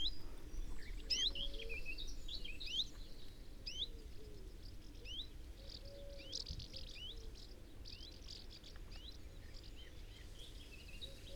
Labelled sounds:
Common Chiffchaff (Phylloscopus collybita)
- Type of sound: call
- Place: Ryedale District (near Helperthorpe), North Yorkshire, England, United Kingdom
- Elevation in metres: 80
- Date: 2016-07-17 06:43